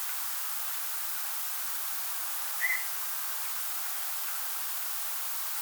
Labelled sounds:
Little Bittern (Ixobrychus minutus)
- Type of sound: flight call, nocturnal flight call
- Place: Ida Gerhard, Netherlands
- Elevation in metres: 10
- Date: 2020-09-05 04:04